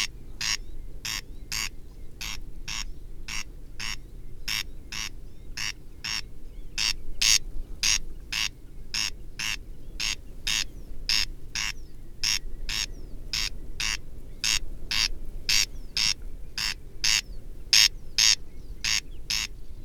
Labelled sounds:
Corn Crake (Crex crex)
- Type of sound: song